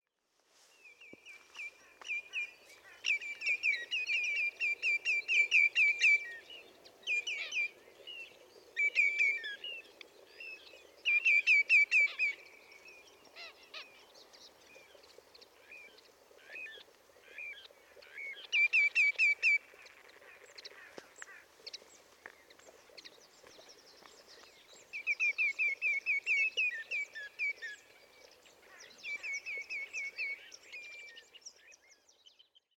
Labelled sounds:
Common Greenshank (Tringa nebularia)
- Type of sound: flight call
- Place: Parc naturel régional Médoc (near Arcins), Gironde, Nouvelle-Aquitaine, France
- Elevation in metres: 0
- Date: 2023-04-29 19:23